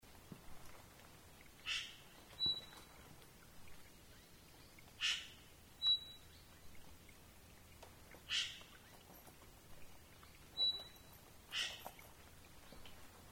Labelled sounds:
Black-collared Jay (Cyanolyca armillata)
- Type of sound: call
- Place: Ventanas Peak Road, Jardin, Antioquia, W Andes, Colombia
- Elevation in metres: 2700
- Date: 2011-08-04 07:00